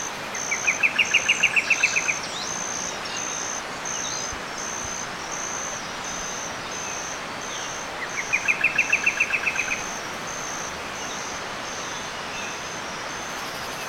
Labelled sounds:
Dusky Antbird (Cercomacroides tyrannina)
- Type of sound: song
- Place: Bosques de Bavaria, Villavicencio, Meta, Colombia
- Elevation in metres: 650
- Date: 2017-01-20 06:00